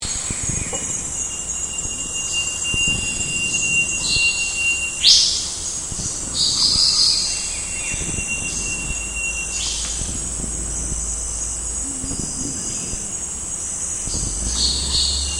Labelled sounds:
Blue Jewel-babbler (Ptilorrhoa caerulescens)
- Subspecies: nigricrissus
- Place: Timika, Freeport, Mimika, Papua, Indonesia
- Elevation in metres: 100
- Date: 2000-08-07 16:00